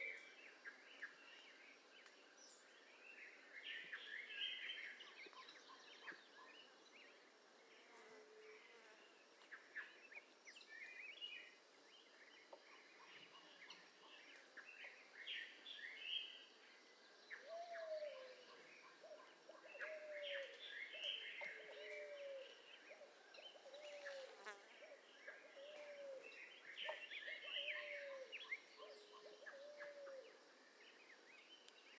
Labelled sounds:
Red-billed Pigeon (Patagioenas flavirostris)
- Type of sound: song